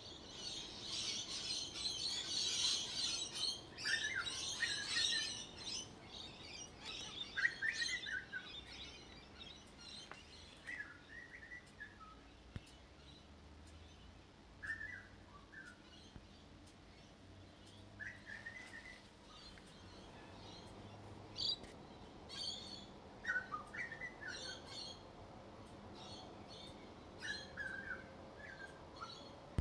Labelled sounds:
Grey Butcherbird (Cracticus torquatus)
- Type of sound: dawn song